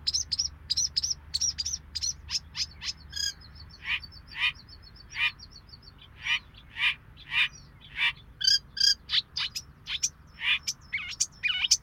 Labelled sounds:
Eurasian Reed Warbler (Acrocephalus scirpaceus)
- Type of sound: song